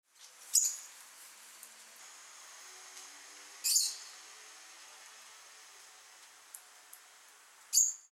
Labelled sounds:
Rosy-faced Lovebird (Agapornis roseicollis)
- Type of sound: call
- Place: La Trinité, Alpes-Maritimes, Provence-Alpes-Côte d'Azur, France
- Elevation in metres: 70
- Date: 2011-11-16 12:21
- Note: 2 ° observation on this locality, very probably escaped, in a feeding dish in balcony